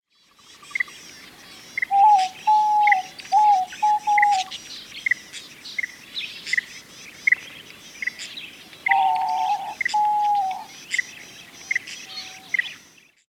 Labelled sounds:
Diamond Dove (Geopelia cuneata)
- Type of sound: song
- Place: Sturt NP, Olive Downs area, New South Wales, Australia
- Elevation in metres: 190
- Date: 2020-08-25 07:00